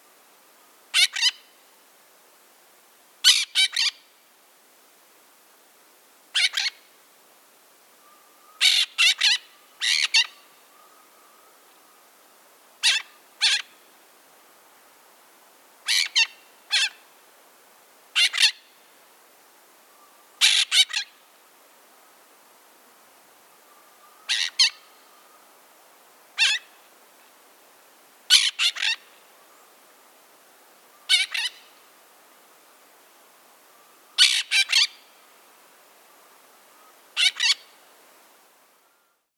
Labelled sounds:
Peach-fronted Parakeet (Eupsittula aurea)
- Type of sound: call